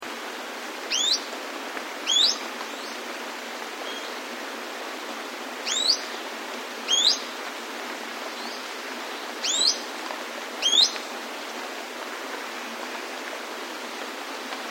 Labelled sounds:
Ochre-cheeked Spinetail (Synallaxis scutata)
- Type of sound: song
- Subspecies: whitii
- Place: La Yunga; on road Vallegrande - Masicurí, Santa Cruz, Bolivia
- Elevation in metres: 1450
- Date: 1996-05-22 8:25
- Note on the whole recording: At 1200 m